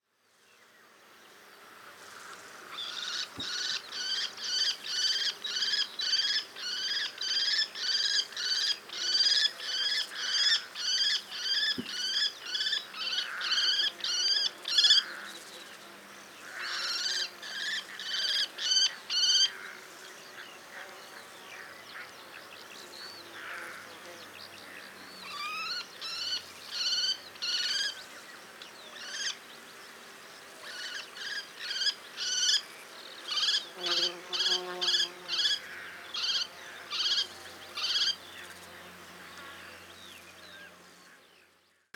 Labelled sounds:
Common Kestrel (Falco tinnunculus)
- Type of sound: call
- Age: adult
- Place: Karcag, Karcag District, Jász-Nagykun-Szolnok, Hungary
- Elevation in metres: 80
- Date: 2021-07-06 8:22